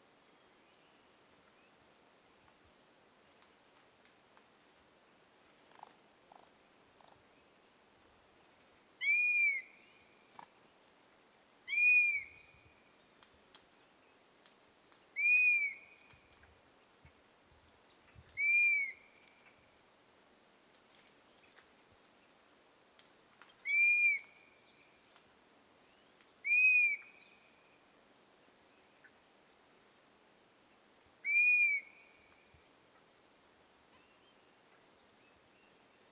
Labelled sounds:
Dusky-capped Flycatcher (Myiarchus tuberculifer)
- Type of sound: call